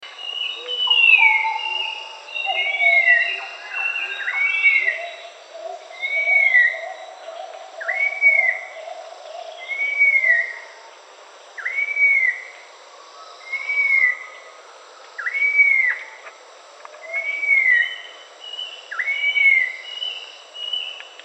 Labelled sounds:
Biak Monarch (Symposiachrus brehmii)
- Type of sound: call
- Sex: male
- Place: Biak, Papua Barat (West Papua), Indonesia
- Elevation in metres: 120
- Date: 2013-07-16 08:25